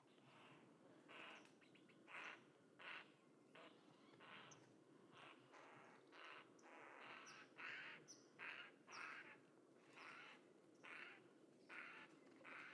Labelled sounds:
Eurasian Jay (Garrulus glandarius)
- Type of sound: call, song
- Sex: female, male
- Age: adult
- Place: Helgøya, Ringsaker, Hedmark, Norway
- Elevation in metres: 280
- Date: 2024-03-21 12:50
- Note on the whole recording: Small group of Eurasian Jays